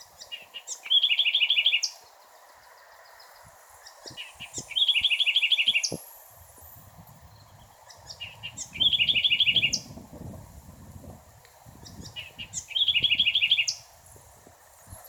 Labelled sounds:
House Wren (Troglodytes aedon)
- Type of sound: song